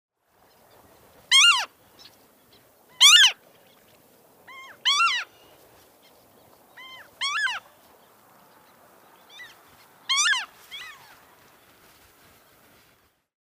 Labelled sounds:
Franklin's Gull (Leucophaeus pipixcan)
- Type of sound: flight call
- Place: Lostwood NWR, Burke County, North Dakota, United States
- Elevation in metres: 700
- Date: 2015-05-29 12:58